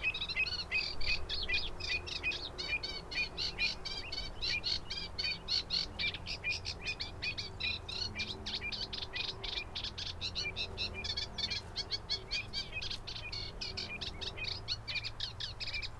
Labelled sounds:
Eurasian Reed Warbler (Acrocephalus scirpaceus)